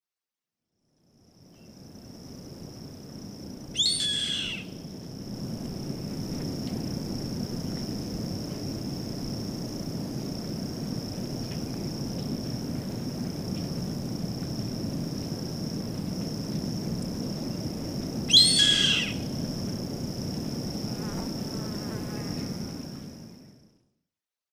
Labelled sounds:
Yellow-headed Caracara (Milvago chimachima)
- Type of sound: Call
- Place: Jaguaripe, Bahia., Brazil
- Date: 2009-08-18 7:24